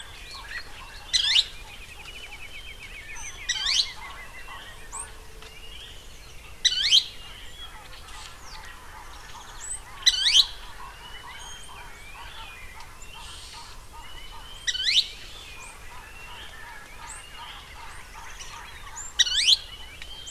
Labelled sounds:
Thick-billed Kingbird (Tyrannus crassirostris)
- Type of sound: call
- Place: Cerro de San Juan, Nayarit, Mexico
- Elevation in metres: 1000
- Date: 2002-04-06 07:00
- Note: ID certainty 100%. (Archiv. tape 147 side A track 16 seq. A)